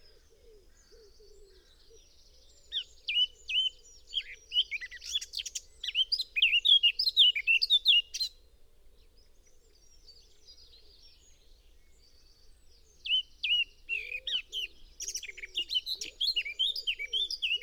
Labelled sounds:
Eurasian Blackcap (Sylvia atricapilla)
- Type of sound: song